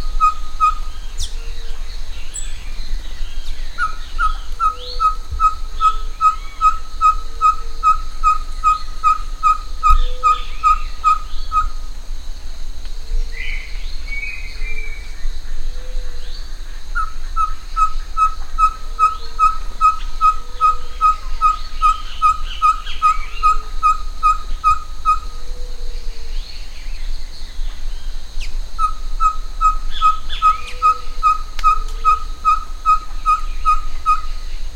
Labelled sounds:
Ferruginous Pygmy Owl (Glaucidium brasilianum)
- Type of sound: song